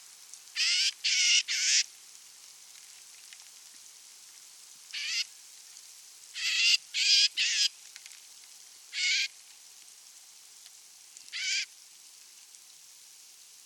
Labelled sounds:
Great Grey Shrike (Lanius excubitor)
- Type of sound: song